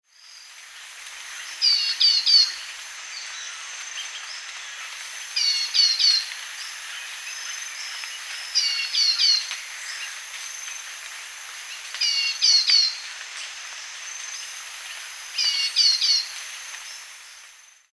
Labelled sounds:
Orange-bellied Euphonia (Euphonia xanthogaster)
- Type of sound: call
- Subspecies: chocoensis
- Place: Esmeraldas: Playa de Oro, foothill zone ca. 7 km E of village, Río Santiago, Ecuador
- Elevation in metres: 130